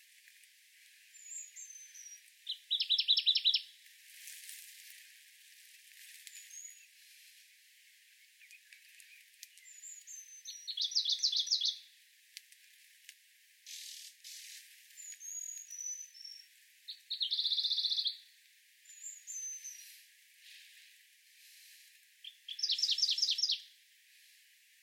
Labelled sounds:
Grey-crowned Warbler (Phylloscopus tephrocephalus)
- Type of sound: song